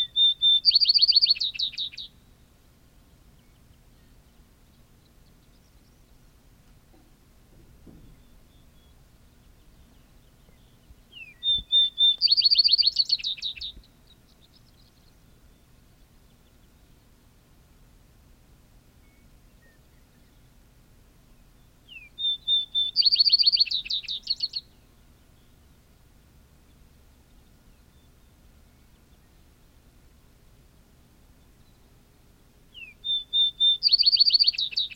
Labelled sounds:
Vesper Sparrow (Pooecetes gramineus)
- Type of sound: song